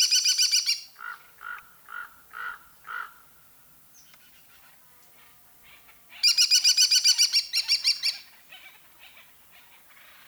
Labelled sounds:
American Kestrel (Falco sparverius)